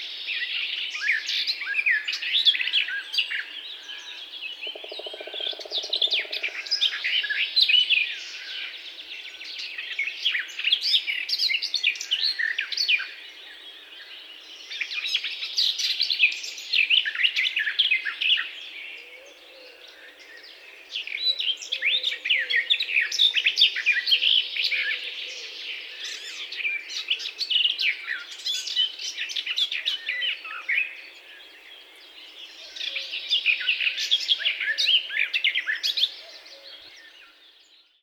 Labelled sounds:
Garden Warbler (Sylvia borin)
- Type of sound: song